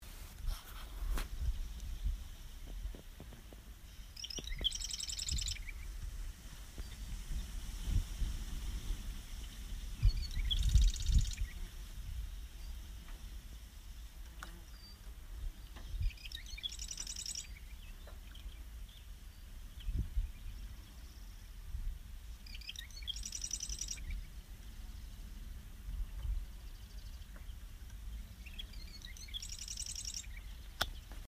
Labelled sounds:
Marsh Wren (Cistothorus palustris)
- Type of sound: song
- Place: Bombay Hook NWR, Smyrna, Kent County, Delaware, United States
- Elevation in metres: 0
- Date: 2017-06-26 12:00